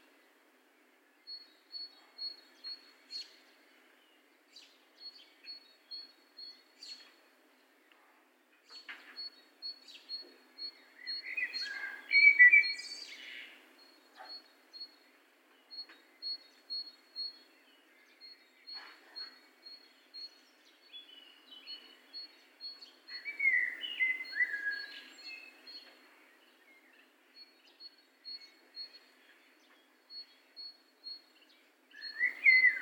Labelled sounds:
Common Blackbird (Turdus merula)
- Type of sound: song